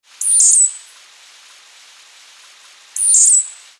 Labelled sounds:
Uniform Finch (Haplospiza unicolor)
- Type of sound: song
- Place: PN Itatiaia, Rio de Janeiro, Brazil
- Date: 2000-07-20